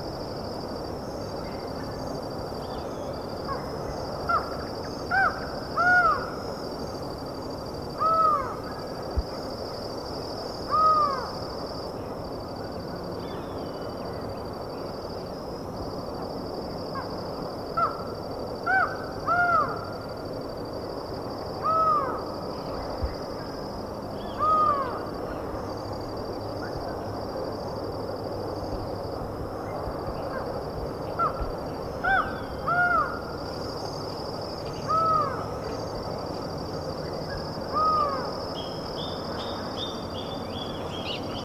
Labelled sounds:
Collared Forest Falcon (Micrastur semitorquatus)
- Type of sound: song